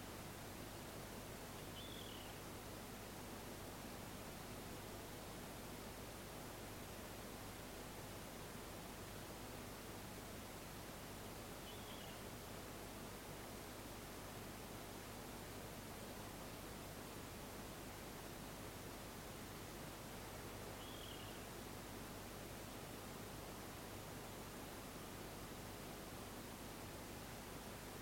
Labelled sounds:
Water Rail (Rallus aquaticus)